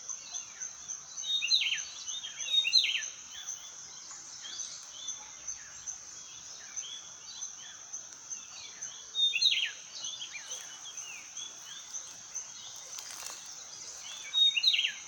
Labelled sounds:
Rufous-breasted Wren (Pheugopedius rutilus)
- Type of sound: song